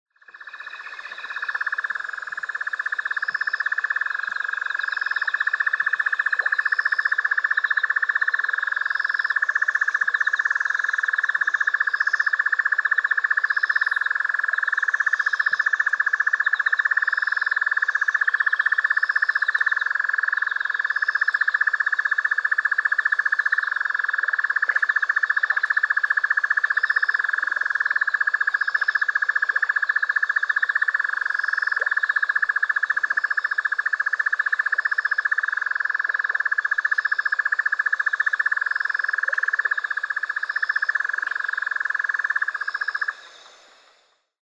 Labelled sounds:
Square-tailed Nightjar (Caprimulgus fossii)
- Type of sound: song
- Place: Kasanka National Park, Northern Province, Zambia
- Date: 2016-09-22 18:00